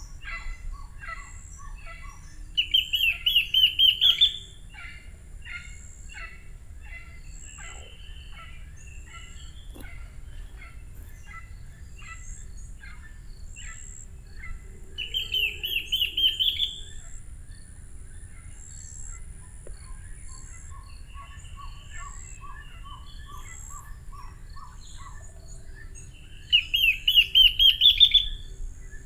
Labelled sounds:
Dusky Antbird (Cercomacroides tyrannina)
- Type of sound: song